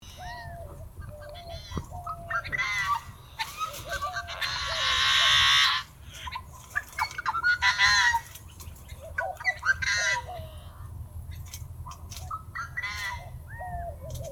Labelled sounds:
Yellow-headed Blackbird (Xanthocephalus xanthocephalus)
- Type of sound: call, song
- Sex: female, male
- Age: adult
- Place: Laguna Division Conservation Area, Yuma County, Arizona, United States
- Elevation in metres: 50
- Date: 2021-05-17 07:30
- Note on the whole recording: About 5m away in cattail marsh, breeding colony with multiple individuals making many different calls